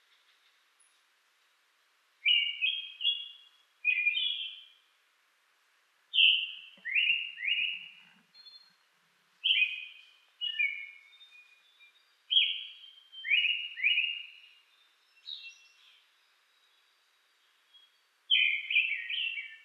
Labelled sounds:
Black Thrush (Turdus infuscatus)
- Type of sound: song